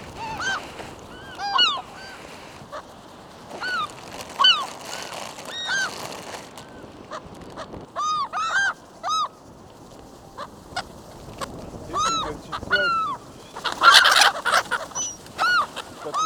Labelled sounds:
Common Gull (Larus canus)